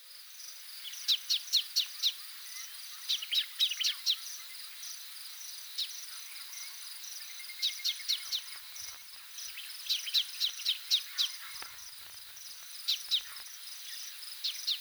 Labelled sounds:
Scarlet-chested Sunbird (Chalcomitra senegalensis)
- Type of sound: call
- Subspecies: senegalensis
- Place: Guembeul area, Saint-Louis, Senegal
- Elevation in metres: 0
- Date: 2018-10-07 08:30